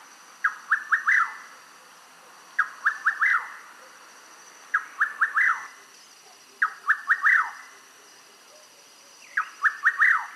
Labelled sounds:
Rufous Nightjar (Antrostomus rufus)
- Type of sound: song